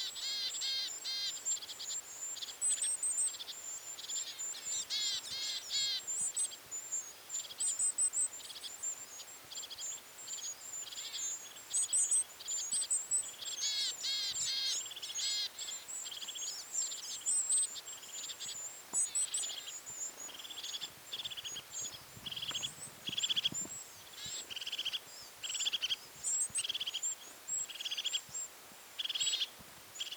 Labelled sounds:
European Crested Tit (Lophophanes cristatus)